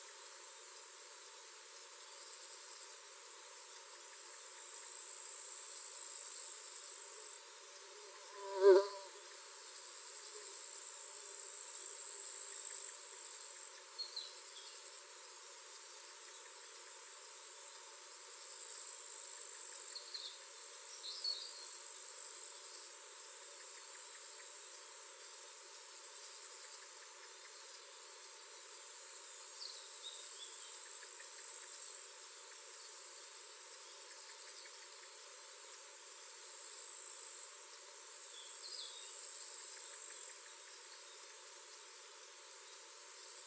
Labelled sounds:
European Robin (Erithacus rubecula)
- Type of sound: song